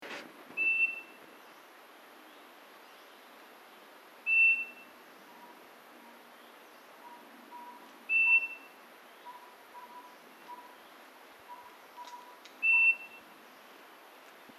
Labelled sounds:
Short-tailed Scimitar Babbler (Napothera danjoui)
- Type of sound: call
- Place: Bach Ma National Park, Vietnam
- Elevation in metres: 1000
- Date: 2017-02-21 08:43
- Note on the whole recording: mystery - high-pitched single-note call given from long grass at side of road about 200m from summit. (bird could have been further back a metre or so off the ground). I played back the call and the bird seemed to respond but did not emerge